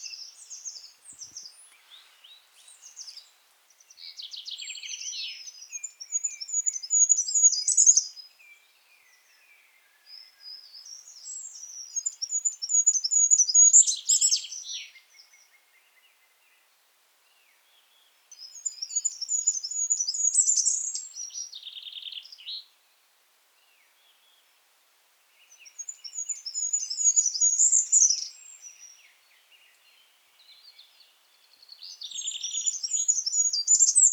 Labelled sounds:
Goldcrest (Regulus regulus)
- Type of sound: song